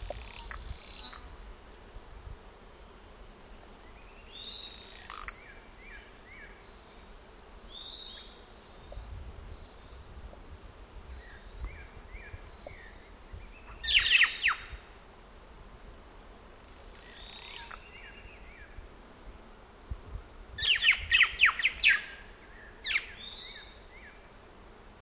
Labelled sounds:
Red-rumped Cacique (Cacicus haemorrhous)
- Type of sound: call